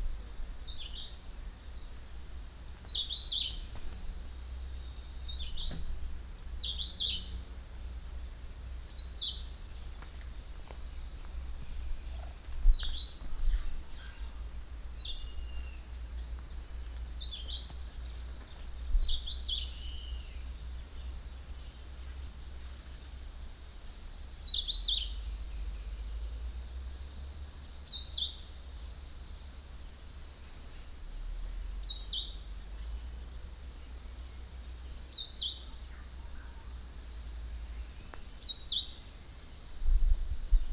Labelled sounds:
Golden-fronted Greenlet (Pachysylvia aurantiifrons)
- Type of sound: song
- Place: San Francisco Nature Reserve, Torti, Panama
- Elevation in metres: 320
- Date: 2017-06-06 09:31